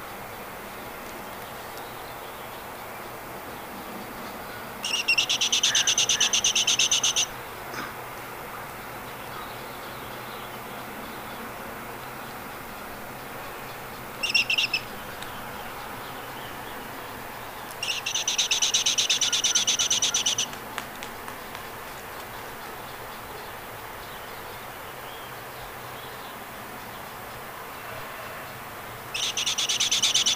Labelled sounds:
Yellow-crowned Night Heron (Nyctanassa violacea)
- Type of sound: call